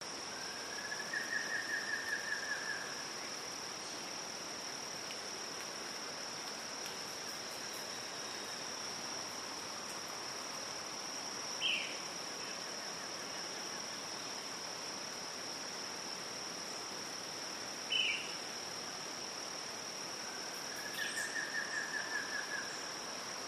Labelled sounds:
Giant Antshrike (Batara cinerea)
- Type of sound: song
- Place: Erechim, Rio Grande do Sul, Brazil
- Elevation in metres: 700
- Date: 2013-02-17 17:30